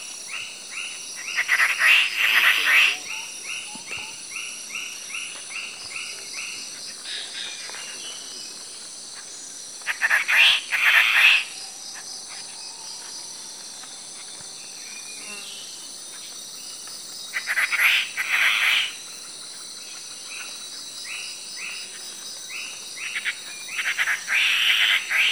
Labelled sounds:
Fluffy-backed Tit-Babbler (Macronus ptilosus)
- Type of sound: call
- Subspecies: ptilosus
- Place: Johor, Panti Forest Reserve, Malaysia
- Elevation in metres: 30
- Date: 2019-10-10 06:50
- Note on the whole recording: in roadside scrub at the forest edge